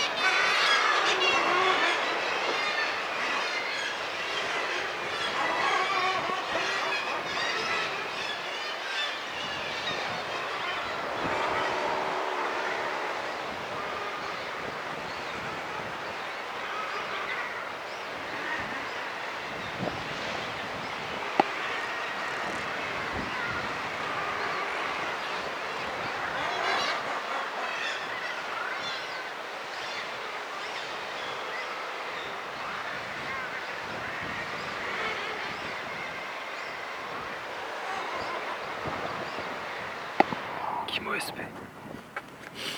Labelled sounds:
Thick-billed Murre (Uria lomvia)